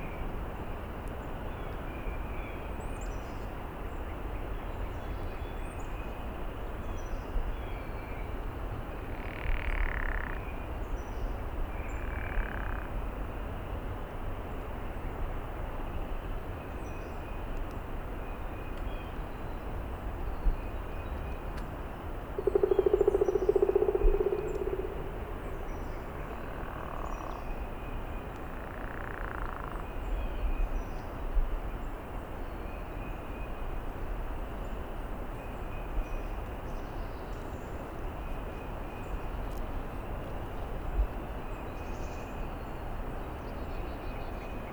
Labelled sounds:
Pickerel Frog (Lithobates palustris)
- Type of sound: advertisement call